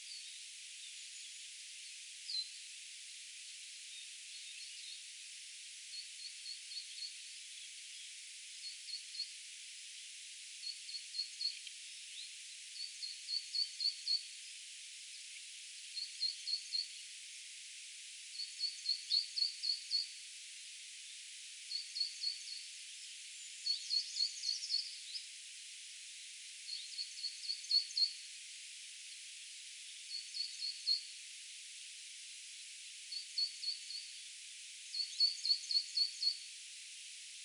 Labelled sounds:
Coal Tit (Periparus ater)
- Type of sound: song